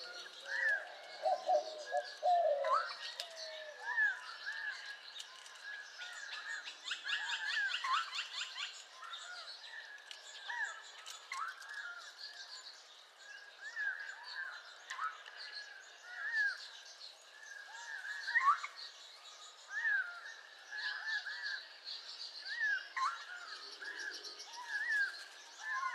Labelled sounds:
Sinaloa Crow (Corvus sinaloae)
- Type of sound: call